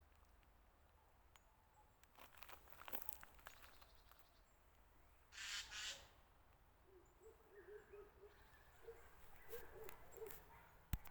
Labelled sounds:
Eurasian Jay (Garrulus glandarius)
- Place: Mungialdea (near Mungia), Bizkaia, Euskadi, Spain
- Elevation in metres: 30
- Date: 2022-12-08 10:00